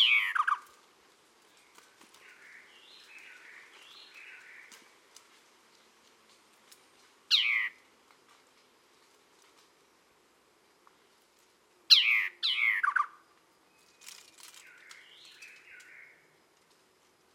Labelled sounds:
Moustached Wren (Pheugopedius genibarbis)
- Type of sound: song